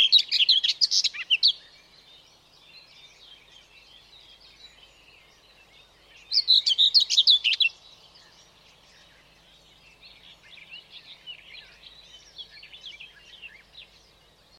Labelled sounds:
Common Whitethroat (Curruca communis)
- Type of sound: song